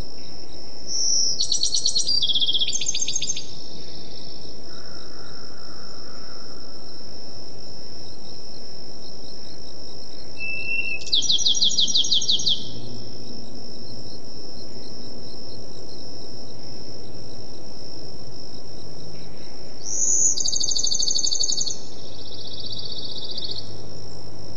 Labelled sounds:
Bachman's Sparrow (Peucaea aestivalis)
- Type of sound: song